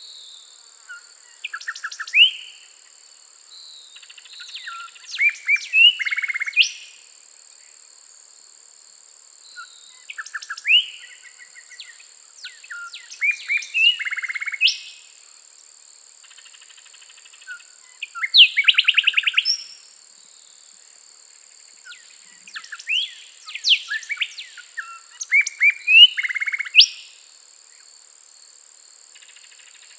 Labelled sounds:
Sinaloa Wren (Thryophilus sinaloa)
- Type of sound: song